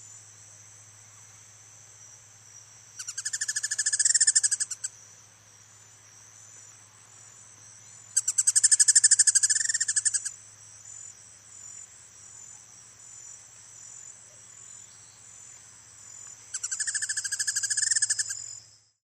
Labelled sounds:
Green-tailed Goldenthroat (Polytmus theresiae)
- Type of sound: song